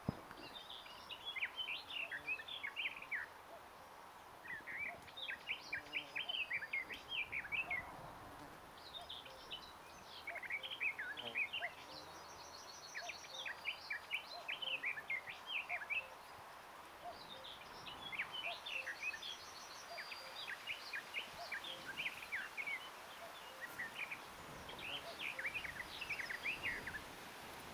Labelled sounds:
Garden Warbler (Sylvia borin)
- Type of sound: song
- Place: Gmina Czchów (near Biskupice Melsztyńskie), Brzesko County, Lesser Poland Voivodeship, Poland
- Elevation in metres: 220
- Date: 2022-06-12 12:00